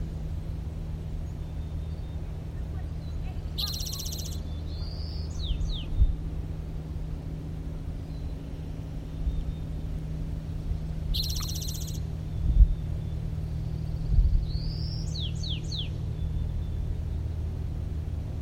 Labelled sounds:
Spotted Towhee (Pipilo maculatus)
- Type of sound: song